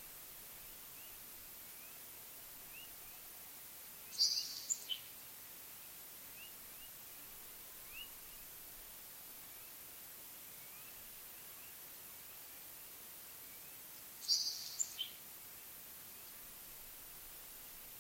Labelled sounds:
Nelson's Sparrow (Ammospiza nelsoni)
- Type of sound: song